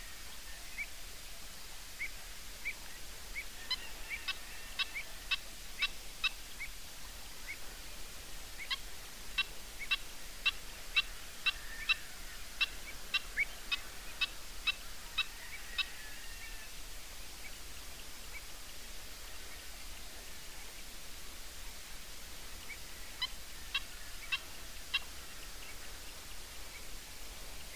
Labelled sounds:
Black-winged Stilt (Himantopus himantopus)
- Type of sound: call